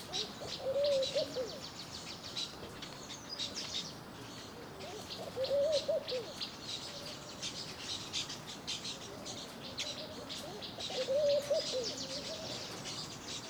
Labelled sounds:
Bronze Mannikin (Spermestes cucullata)
- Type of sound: song